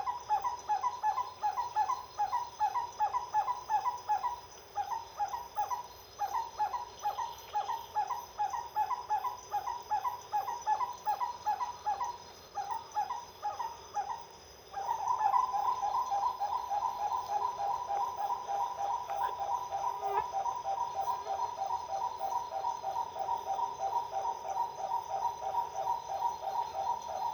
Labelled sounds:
Spot-winged Wood Quail (Odontophorus capueira)